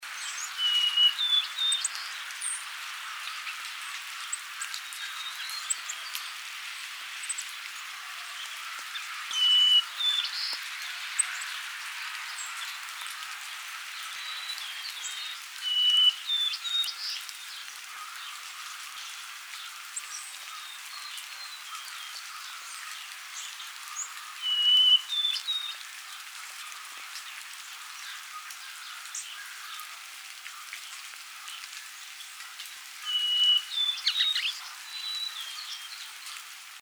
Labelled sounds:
White-crowned Sparrow (Zonotrichia leucophrys)
- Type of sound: call, song
- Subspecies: leucophrys
- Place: ESE Anderson, TX, United States
- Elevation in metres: 115
- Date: 2011-12-26 09:35